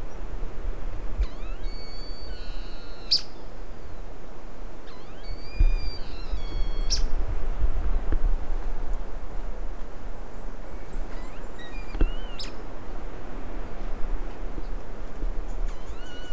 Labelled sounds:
Strong-billed Woodcreeper (Xiphocolaptes promeropirhynchus)